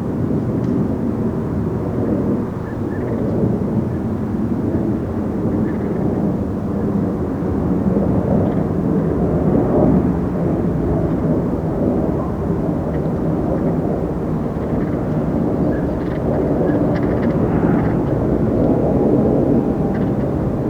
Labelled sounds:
Northern Pintail (Anas acuta)
- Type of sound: nocturnal flight call
- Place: Mouroux, Seine-et-Marne, Île-de-France, France
- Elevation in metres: 140
- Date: 2024-03-14 22:30